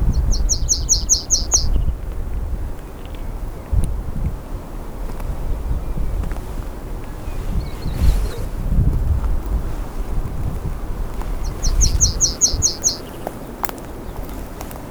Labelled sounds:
White-capped Bunting (Emberiza stewarti)
- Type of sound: song